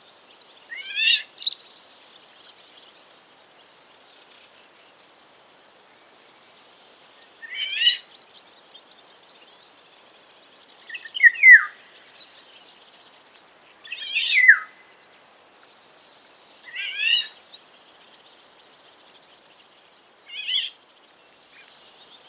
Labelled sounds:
Eurasian Golden Oriole (Oriolus oriolus)